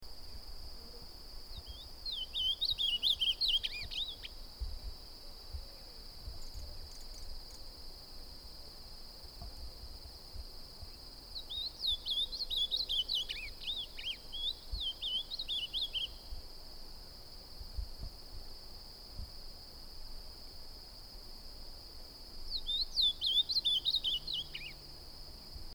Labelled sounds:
Ultramarine Grosbeak (Cyanoloxia brissonii)
- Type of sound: song
- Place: Monte Alegre, Telêmaco Borba, Paraná, Brazil
- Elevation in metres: 850
- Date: 2012-07-28 16:00
- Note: FNJV 29633 - Casa da Floresta